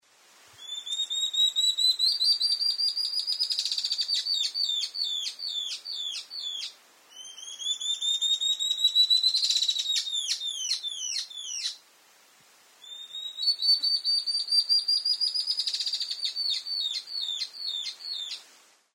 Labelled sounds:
Ocellated Antbird (Phaenostictus mcleannani)
- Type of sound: song
- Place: La Flor, Nicaragua
- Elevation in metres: 0